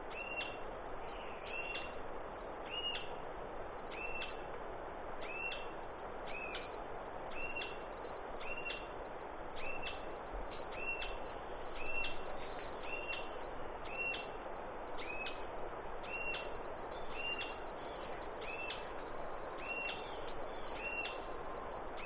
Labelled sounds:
Bluish-fronted Jacamar (Galbula cyanescens)
- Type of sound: call